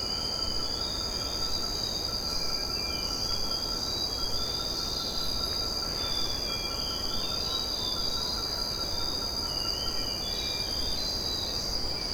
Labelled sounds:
Forest Robin (Stiphrornis erythrothorax)
- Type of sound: song